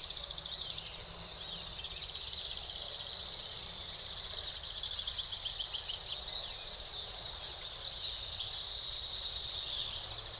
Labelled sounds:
Alpine Swift (Tachymarptis melba)